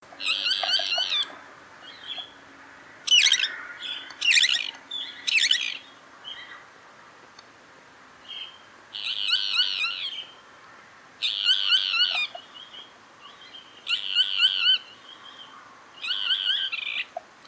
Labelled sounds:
Boat-billed Flycatcher (Megarynchus pitangua)
- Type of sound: call, song
- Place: Cristianópolis, Fazenda Marco Polo - Goiás, Brazil
- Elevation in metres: 800
- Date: 2022-07-09 17:50